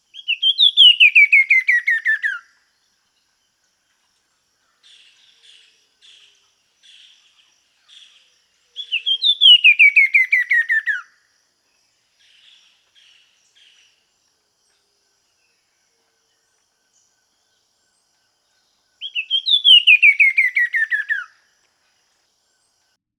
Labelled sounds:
Sumichrast's Wren (Hylorchilus sumichrasti)
- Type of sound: song